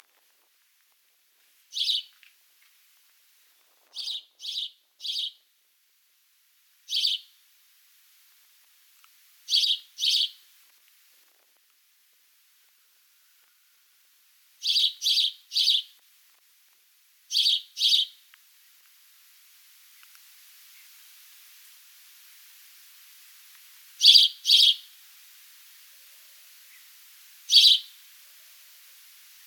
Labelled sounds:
House Sparrow (Passer domesticus)
- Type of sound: call
- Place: Uum Sayhoun, Wadi Musa, Ma'an Governorate, Jordan
- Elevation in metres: 900
- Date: 2022-04-24 11:20